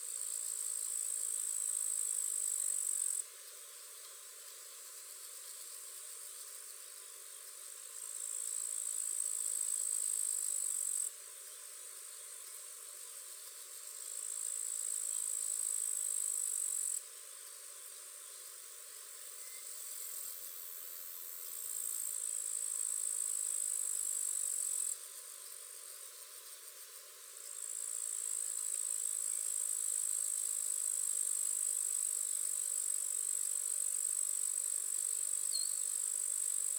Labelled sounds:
Coal Tit (Periparus ater)
- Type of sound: call